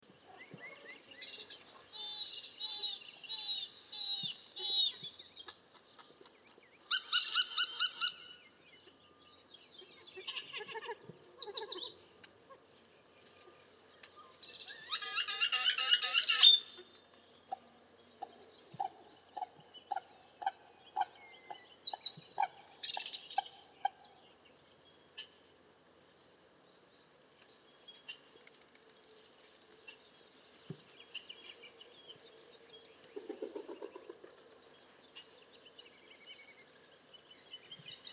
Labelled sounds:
Great-tailed Grackle (Quiscalus mexicanus)
- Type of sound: call, song
- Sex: female, male
- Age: adult
- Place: San Bernardino National Wildlife Refuge, Cochise County, Arizona, United States
- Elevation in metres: 1100
- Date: 2020-03-31 12:31
- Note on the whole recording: at least three males involved, including one at the start that left around 0:34, perhaps the dominant bird, but two others filled in; most calls by females; subspecies--nominate or intergrade (much colonization in Arizona)